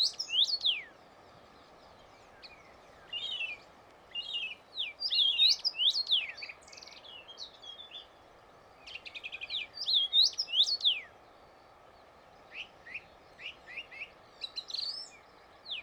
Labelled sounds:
Common Rosefinch (Carpodacus erythrinus)